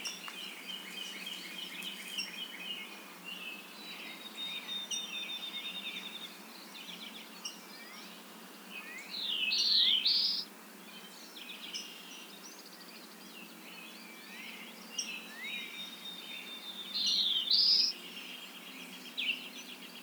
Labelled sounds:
Black-throated Blue Warbler (Setophaga caerulescens)